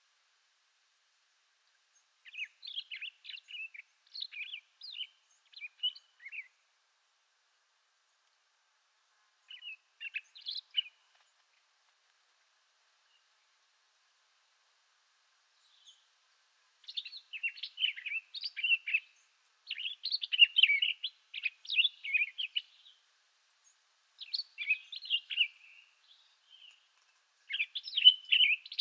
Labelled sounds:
Townsend's Solitaire (Myadestes townsendi)